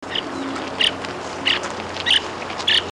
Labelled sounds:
Pectoral Sandpiper (Calidris melanotos)
- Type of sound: call
- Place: Huacarpay lake and wetlands - Cusco, Peru
- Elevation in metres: 3080
- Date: 2007-12-09 09:00